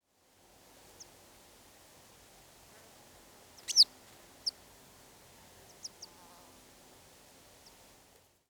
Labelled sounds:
Western Yellow Wagtail (Motacilla flava)
- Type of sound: flight call
- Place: Cordes-sur-Ciel, Tarn, Occitanie, France
- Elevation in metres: 280
- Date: 2021-09-12 12:55
- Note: High-pass filtered (1000 Hz, 6 dB). dc-r302 + clippy em272 + 30 cm parabola